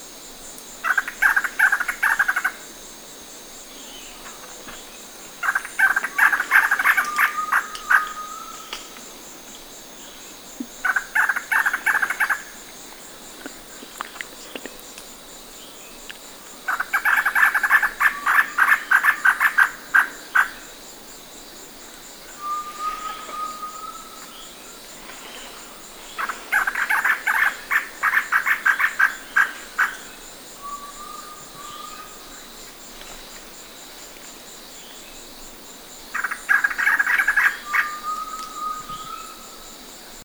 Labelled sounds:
Bananal Antbird (Cercomacra ferdinandi)
- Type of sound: song